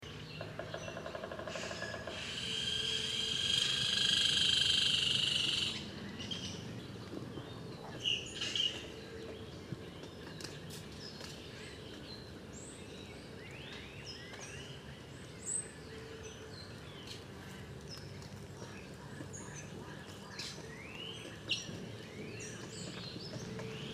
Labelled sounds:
Grey-crowned Woodpecker (Colaptes auricularis)
- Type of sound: call, drumming
- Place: Tecuitata (pueblo), Nayarit, Mexico
- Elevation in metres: 500
- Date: 2019-04-27 09:29
- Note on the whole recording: Two birds calling, the closer one a male, the other not seen (pair or nearby different territory?); some drums are Golden-cheeked (slowing down) or probably this species (uniformly fast, e.g., after 1:23); others that speed up are ???; many drums faint, with a few close to the end (last call is at 3:31) (five calls total, best at 0:47)